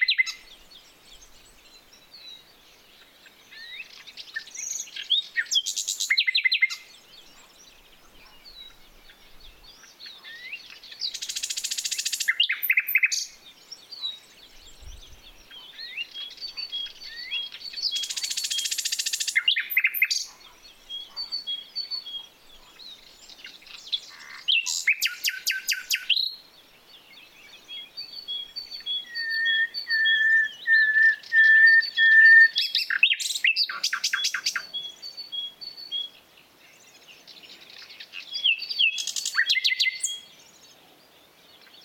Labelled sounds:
Common Nightingale (Luscinia megarhynchos)
- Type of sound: song